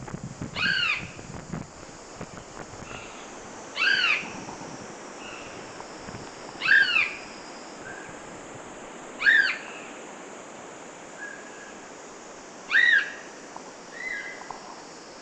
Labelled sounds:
Lidth's Jay (Garrulus lidthi)
- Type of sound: call